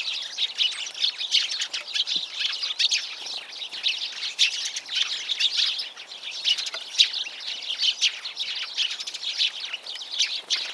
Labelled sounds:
Eurasian Tree Sparrow (Passer montanus)
- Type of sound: call